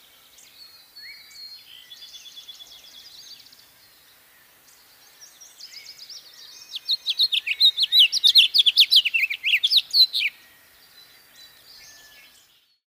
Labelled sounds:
House Finch (Haemorhous mexicanus)
- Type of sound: song